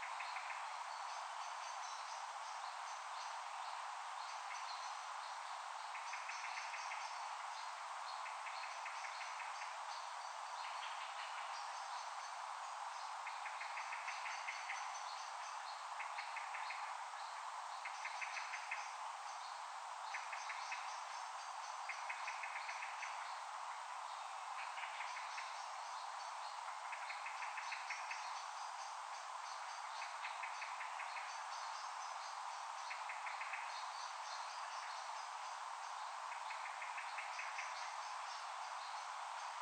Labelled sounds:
Eurasian Blackcap (Sylvia atricapilla)
- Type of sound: alarm call